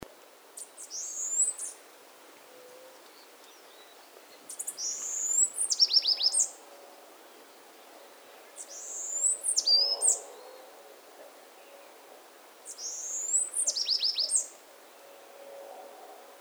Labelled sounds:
Bananaquit (Coereba flaveola)
- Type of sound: song
- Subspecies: minima
- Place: Sabakoe Rd, Suriname
- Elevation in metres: 20
- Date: 2011-03-15 13:15
- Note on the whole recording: Natural song of a bird about 4m up in a lone tree amid scrubby and grassy savanna on white sand